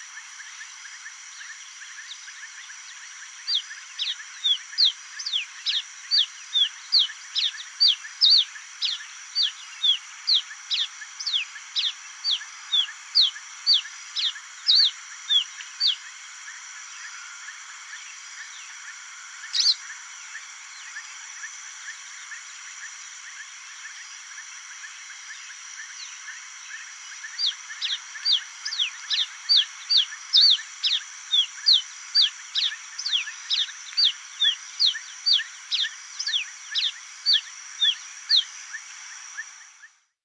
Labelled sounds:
Chestnut-bellied Seedeater (Sporophila castaneiventris)
- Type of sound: song